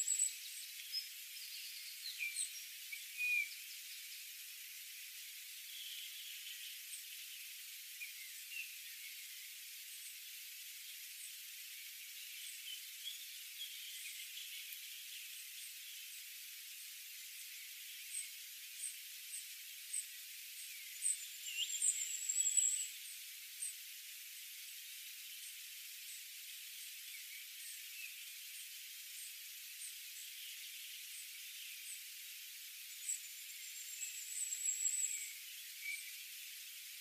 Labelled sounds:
Common Firecrest (Regulus ignicapilla)